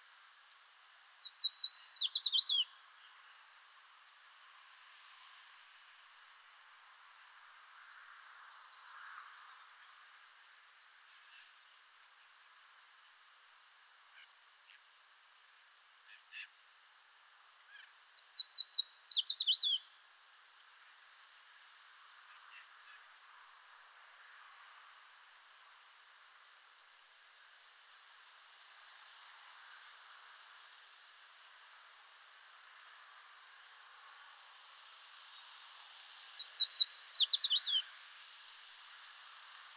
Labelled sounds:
Mangrove Warbler (Setophaga petechia)
- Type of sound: song